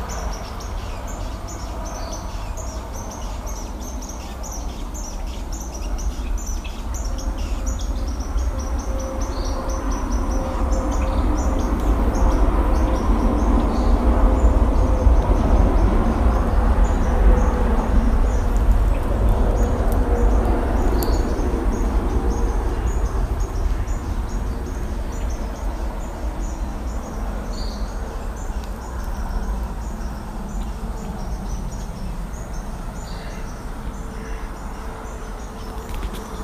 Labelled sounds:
Tropical Kingbird (Tyrannus melancholicus)